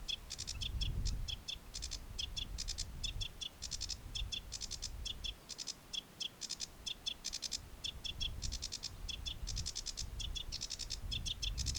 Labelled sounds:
Sedge Warbler (Acrocephalus schoenobaenus)
- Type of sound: song